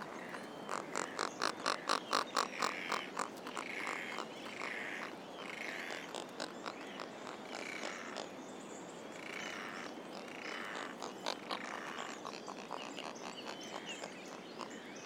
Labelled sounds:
Brown Noddy (Anous stolidus)
- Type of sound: call